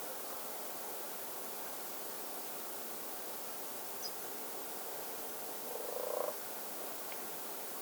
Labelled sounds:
Black Redstart (Phoenicurus ochruros)
- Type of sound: flight call, nocturnal flight call
- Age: adult
- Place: Ida Gerhard, Netherlands
- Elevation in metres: 10
- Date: 2022-03-31 00:55
- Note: presumed Black Redstart